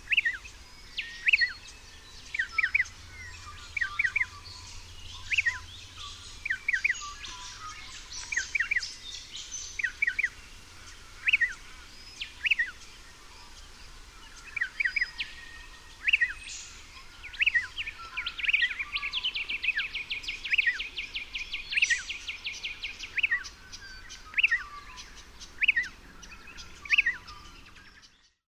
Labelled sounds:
Striated Pardalote (Pardalotus striatus)
- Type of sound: song